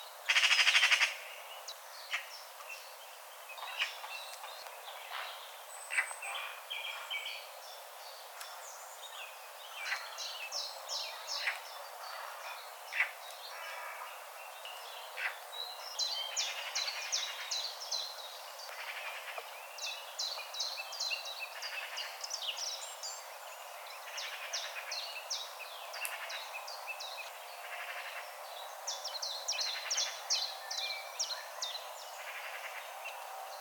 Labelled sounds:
Eurasian Magpie (Pica pica)
- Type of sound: call
- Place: Latrille, Pyrénées-Atlantiques, Aquitaine, France
- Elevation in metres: 200
- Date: 2023-03-15 10:30